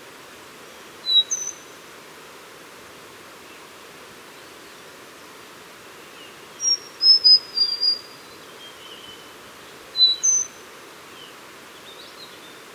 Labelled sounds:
Large-billed Leaf Warbler (Phylloscopus magnirostris)